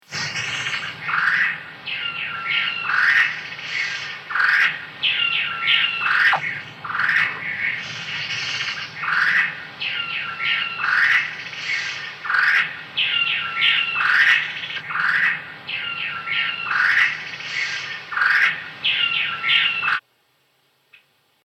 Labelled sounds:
Rufous-headed Parrotbill (Psittiparus bakeri)
- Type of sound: call
- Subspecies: magnirostris
- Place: Tam Dao, Vietnam
- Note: this is one cut repeated over and over; should be just one